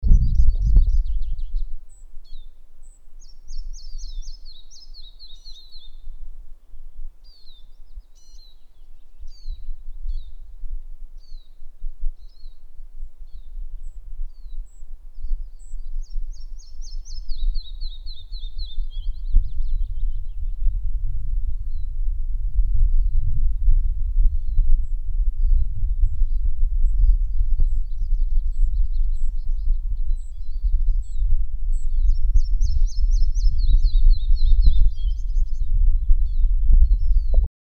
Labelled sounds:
Red-breasted Flycatcher (Ficedula parva)
- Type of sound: song
- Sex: male
- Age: adult
- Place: Sandnäsmon, Värmlands län, Sweden
- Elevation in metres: 160
- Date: 2022-05-18 12:00